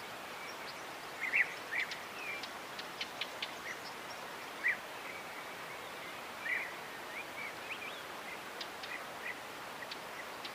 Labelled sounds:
Eastern Subalpine Warbler (Curruca cantillans)